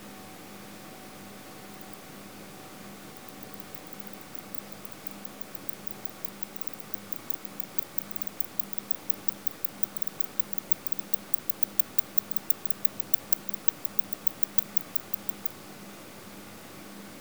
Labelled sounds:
Southern Saw-tailed Bush-cricket (Barbitistes fischeri)
- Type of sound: calling song
- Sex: male
- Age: adult
- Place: Provence, Le Destet, St. Mouries des AlpillesUmg. Arles, France
- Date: 1990-06-20
- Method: studio recording
- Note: Filename: bafi9003_250.wav; light: position-detection lamp; tape no.: R90-2; Miikroentfernung 6 cm: bricht 2x Gesang beim Einschalten desTonbands ab